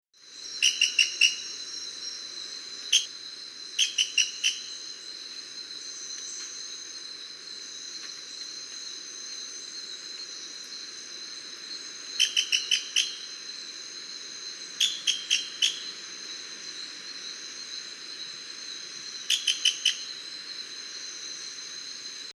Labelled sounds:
Scale-crested Pygmy Tyrant (Lophotriccus pileatus)
- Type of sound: song
- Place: Las Heliconias Lodge, Alajuela, Costa Rica
- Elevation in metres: 800
- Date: 2010-03-24 16:00